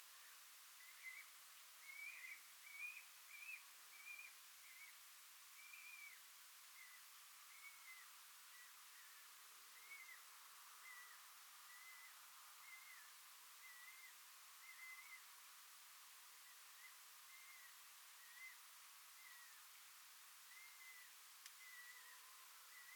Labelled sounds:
Common Ringed Plover (Charadrius hiaticula)
- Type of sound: nocturnal flight call
- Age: adult
- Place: Ireland, Cork, County Cork
- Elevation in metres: 160
- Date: 2020-10-08 23:00
- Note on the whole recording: Usual possible Golden Plover. Could it be Stone Curlew?